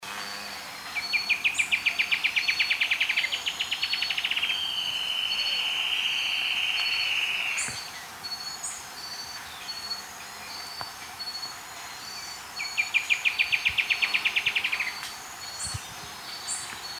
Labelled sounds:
Pygmy Antwren (Myrmotherula brachyura)
- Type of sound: song
- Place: Trilha do Baruana, Parque Nacional do Viruá, Caracaraí, Roraima, Brazil
- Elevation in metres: 60
- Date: 2011-01-27 07:00